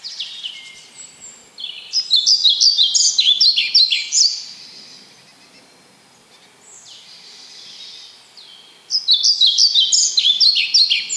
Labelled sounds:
European Pied Flycatcher (Ficedula hypoleuca)
- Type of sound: song
- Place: Speulderbos, Putten, Gelderland, Netherlands
- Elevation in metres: 60
- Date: 2022-05-05 09:58